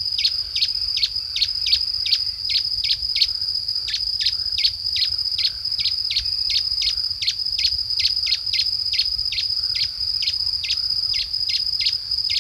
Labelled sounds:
Sooty-fronted Spinetail (Synallaxis frontalis)
- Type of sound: call